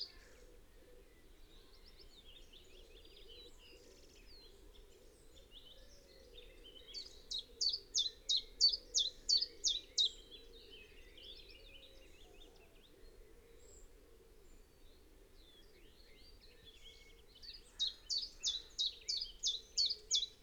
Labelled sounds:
Common Chiffchaff (Phylloscopus collybita)
- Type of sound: song